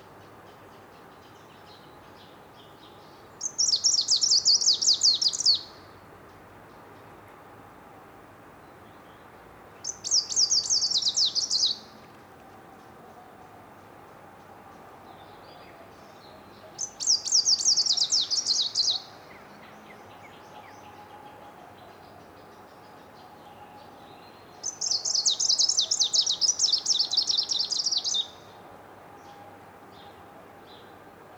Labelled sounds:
Greenish Warbler (Phylloscopus trochiloides)
- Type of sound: song